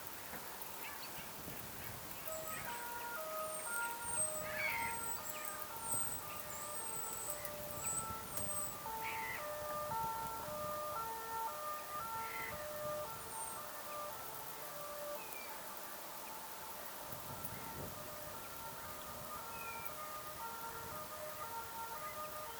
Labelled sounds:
Common Chaffinch (Fringilla coelebs)